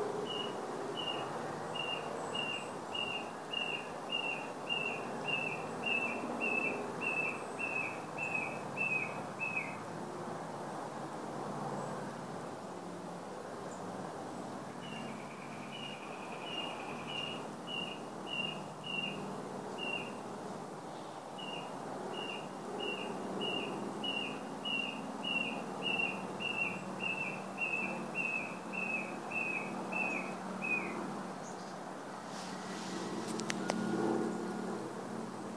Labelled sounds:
Brush Cuckoo (Cacomantis variolosus)
- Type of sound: call